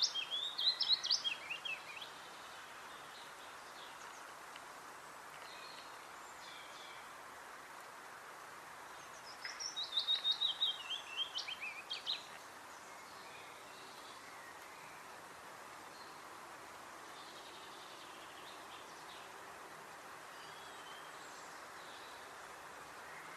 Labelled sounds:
Willow Warbler (Phylloscopus trochilus)